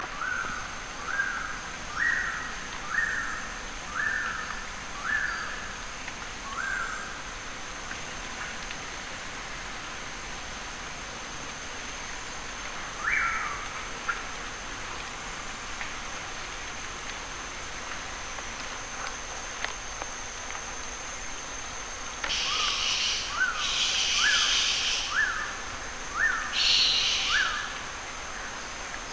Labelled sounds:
Screaming Piha (Lipaugus vociferans)
- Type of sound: call
- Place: Carajás, Salobo area, Pará, Brazil
- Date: 2005-01-21 15:00
- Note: ID certainty 100%. (Archiv. tape 357 side A track 38 seq. A)